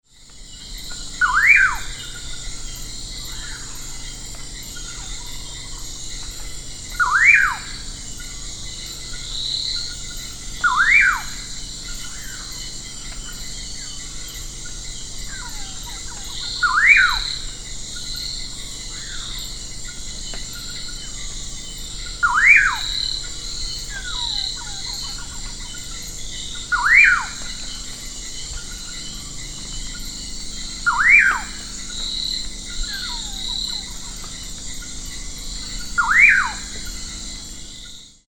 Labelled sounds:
Pauraque (Nyctidromus albicollis)
- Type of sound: song
- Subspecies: albicollis
- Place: Madre Selva, Loreto, Peru
- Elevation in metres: 100
- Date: 2009-05-02 18:05